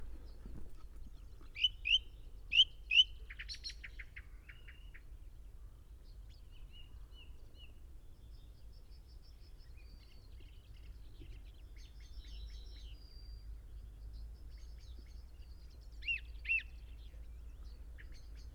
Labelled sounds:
Song Thrush (Turdus philomelos)
- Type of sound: song
- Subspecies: clarkei
- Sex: male
- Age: adult
- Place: Ryedale District, (near Helperthorpe), North Yorkshire, England, United Kingdom
- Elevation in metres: 80
- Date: 2020-03-02 07:31
- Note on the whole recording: Song thrush song ... parabolic ... not filtered ... background noise